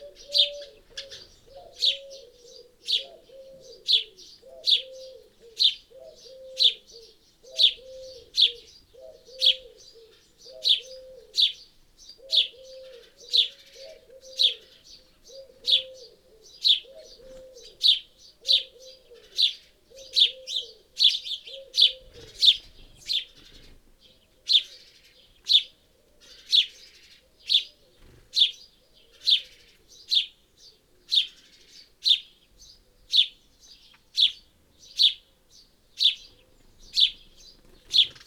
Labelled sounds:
Eurasian Tree Sparrow (Passer montanus)
- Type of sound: call